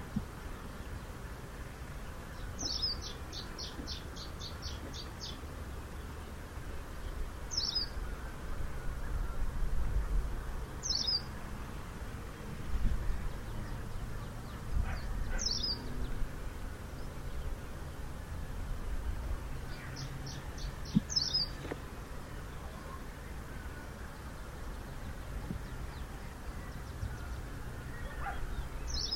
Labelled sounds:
Berthelot's Pipit (Anthus berthelotii)
- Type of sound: song